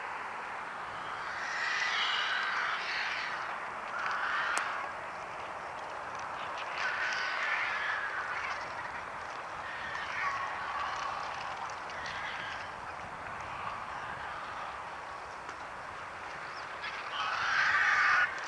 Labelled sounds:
Griffon Vulture (Gyps fulvus)
- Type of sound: call
- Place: Monfragüe (near Villarreal de San Carlos), Cáceres, Extremadura, Spain
- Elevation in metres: 220
- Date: 2022-07-21 12:00
- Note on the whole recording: Cris de dispute émis lors d'une curée avec un jeune faon mort dans la nuit